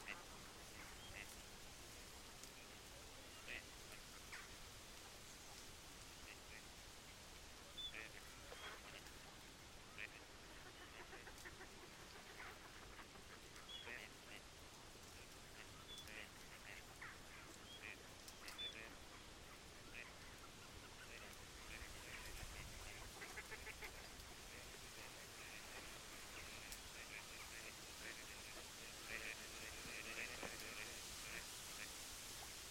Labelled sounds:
Gadwall (Mareca strepera)
- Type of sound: call